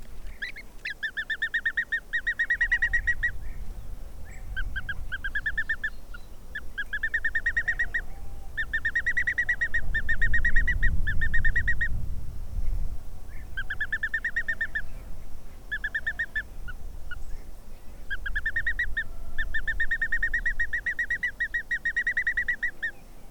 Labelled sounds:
Spot-flanked Barbet (Tricholaema lacrymosa)
- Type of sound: begging call